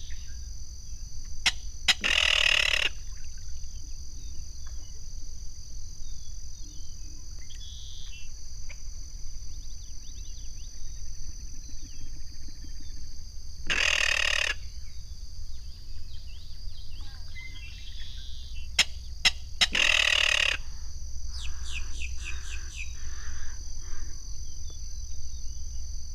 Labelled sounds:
King Rail (Rallus elegans)
- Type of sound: call